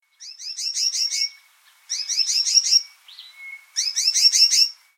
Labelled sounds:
Blue-mantled Crested Flycatcher (Trochocercus cyanomelas)
- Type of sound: call
- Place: Shaw Park, Bathurst District, Eastern Cape, South Africa
- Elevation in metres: 70
- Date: 2018-08-25 08:30